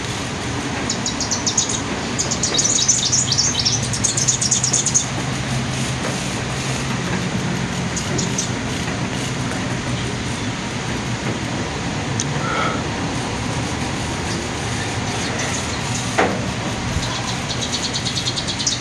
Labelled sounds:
Rufous-capped Warbler (Basileuterus rufifrons)